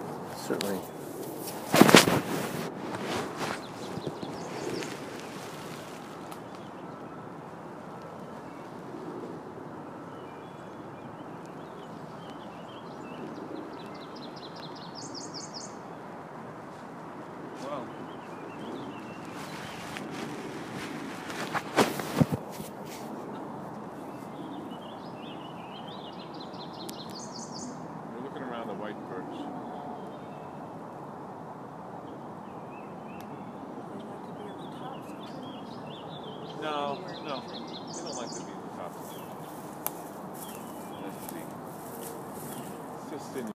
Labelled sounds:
Prothonotary Warbler (Protonotaria citrea)
- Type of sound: song